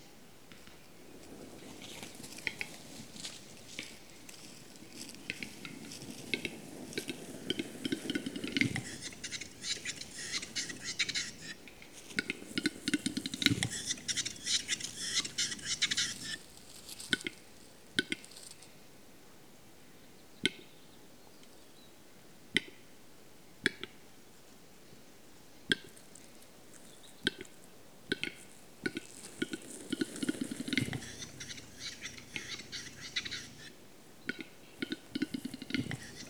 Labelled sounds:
Western Capercaillie (Tetrao urogallus)
- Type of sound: song